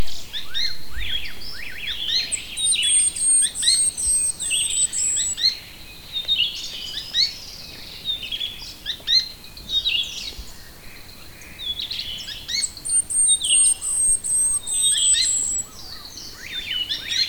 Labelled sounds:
Masked Flowerpiercer (Diglossa cyanea)
- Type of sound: song
- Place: Bolivia
- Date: 2005-04-12